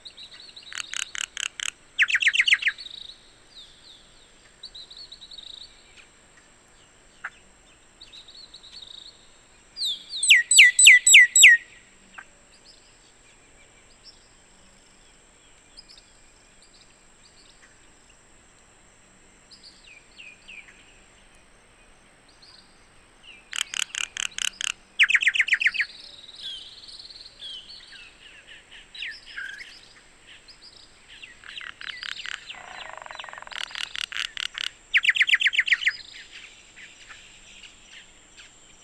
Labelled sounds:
Common Myna (Acridotheres tristis)
- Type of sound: song